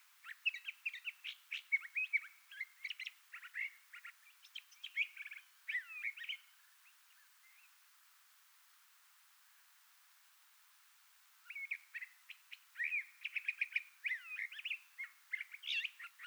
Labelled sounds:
Curve-billed Thrasher (Toxostoma curvirostre)